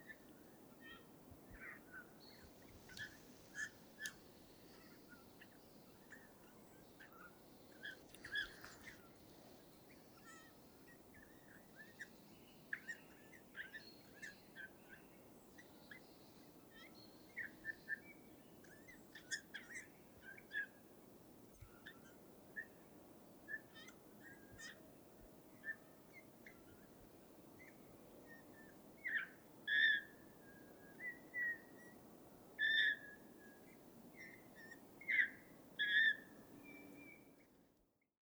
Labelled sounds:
Eurasian Bullfinch (Pyrrhula pyrrhula)
- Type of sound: song